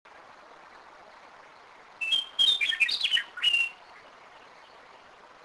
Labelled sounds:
Western Meadowlark (Sturnella neglecta)
- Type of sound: song
- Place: s. of Esparto, Yolo County, CA, United States
- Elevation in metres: 115
- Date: 2011-04-21 08:30